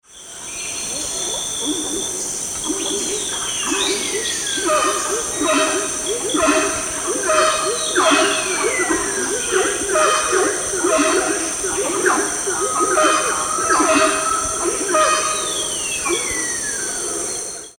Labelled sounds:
Horned Screamer (Anhima cornuta)
- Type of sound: song?
- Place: Muyuna Lodge, Loreto, Peru
- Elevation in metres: 95
- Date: 2011-08-04 6:51
- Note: Not seen. Well off-mic; I was actually recording a Wattled Curassow at the time